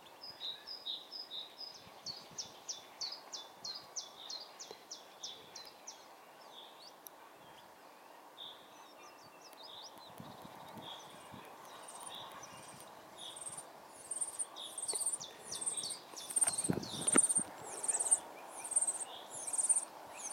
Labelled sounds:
Willow Warbler (Phylloscopus trochilus)
- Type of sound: song